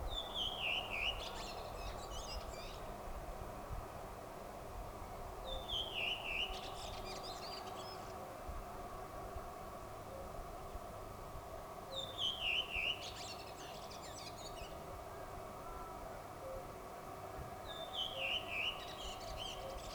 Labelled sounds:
Redwing (Turdus iliacus)
- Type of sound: song